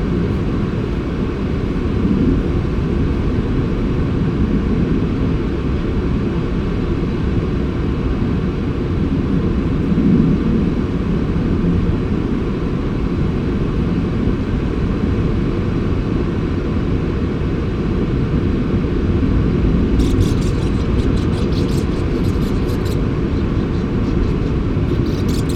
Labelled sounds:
Sand Martin (Riparia riparia)